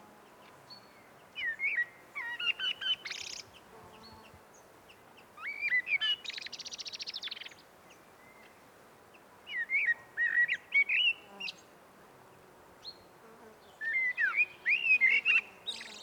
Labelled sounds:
Common Blackbird (Turdus merula)
- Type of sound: song